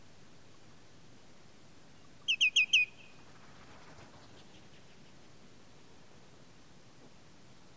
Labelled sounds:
Common Greenshank (Tringa nebularia)
- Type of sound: nocturnal flight call
- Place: Barleycove, County Cork, Ireland
- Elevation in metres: 0
- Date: 2022-12-08 03:00